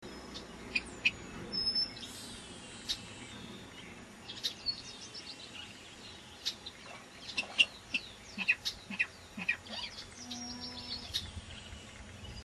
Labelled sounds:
Spotted Rail (Pardirallus maculatus)
- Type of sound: song
- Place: Arroyo Pirarajá, Ruta 8, Lavalleja, Uruguay
- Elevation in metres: 00
- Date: 2008-11-02 9:20
- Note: Not seen,as usually happens with this species.-Identified by Fernando Jacobs.-